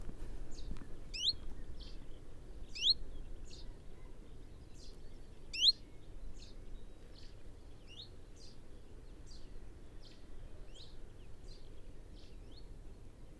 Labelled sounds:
Common Chiffchaff (Phylloscopus collybita)
- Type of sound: call
- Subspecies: collybita
- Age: adult
- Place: Ryedale District (near Helperthorpe), North Yorkshire, England, United Kingdom
- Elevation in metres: 80
- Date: 2022-04-24 05:45
- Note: Chiffchaff call ... dpa 4060s in parabolic to MixPre3 ... not edited ... background noise ... bird bringing in nesting material